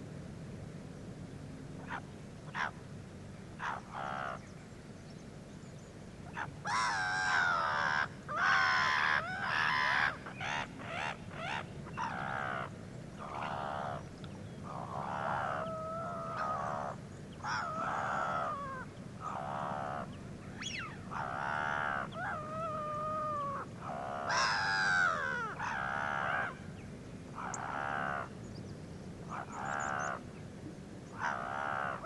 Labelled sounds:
Black-headed Gull (Chroicocephalus ridibundus)
- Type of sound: flight call